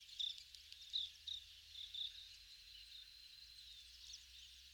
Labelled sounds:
Baird's Sandpiper (Calidris bairdii)
- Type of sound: flight call
- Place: Iztapalapa (near Ciudad de México), Ciudad de México, Mexico
- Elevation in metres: 2200
- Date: 2020-09-07 09:00